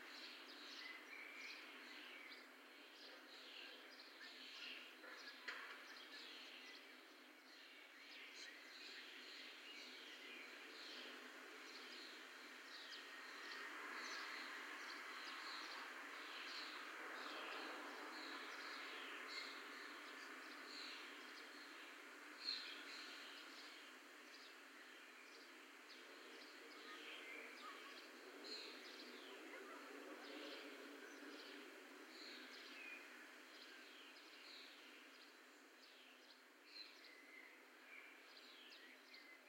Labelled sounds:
Common Blackbird (Turdus merula)